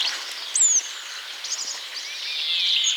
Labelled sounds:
Red-throated Pipit (Anthus cervinus)
- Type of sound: flight call
- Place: Rogliano, Haute-Corse, Corse, France
- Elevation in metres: 0
- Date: 2019-04-16 07:00